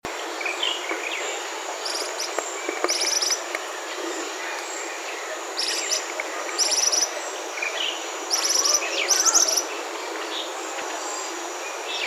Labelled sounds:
Swinhoe's Minivet (Pericrocotus cantonensis)
- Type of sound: call, song
- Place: Yu Jia Village nr Nan Jiao, Sichuan (not far from Chengdu), China
- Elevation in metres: 500
- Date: 2012-06-06 15:00
- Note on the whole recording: Bird singing (?) and calling within 30cm of a nest in the lower canopy of a taller tree, close to the village in arable land. The higher pitched notes on this cut may be a young bird in the nest